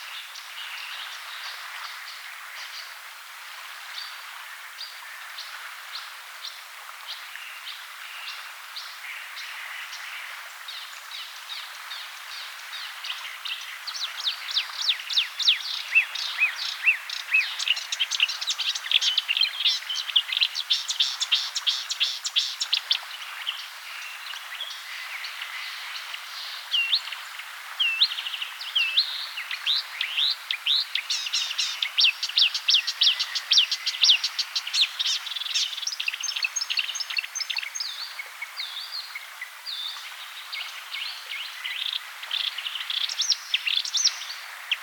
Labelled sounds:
Marsh Warbler (Acrocephalus palustris)
- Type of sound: song